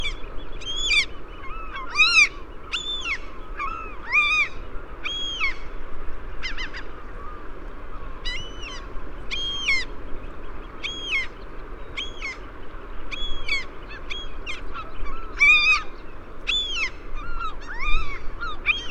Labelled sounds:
Common Gull (Larus canus)
- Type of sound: call
- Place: Suffolk Coastal District, Suffolk, England, United Kingdom
- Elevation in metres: 0
- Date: 2010-05-06 05:06
- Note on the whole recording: Mew gull calls ... not filtered ... parabolic